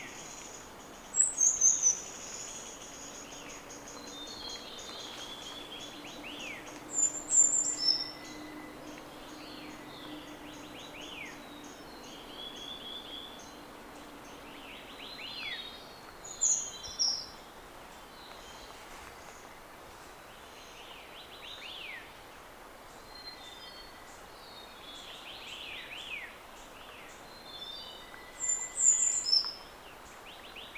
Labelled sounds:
Snowy-browed Flycatcher (Ficedula hyperythra)
- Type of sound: song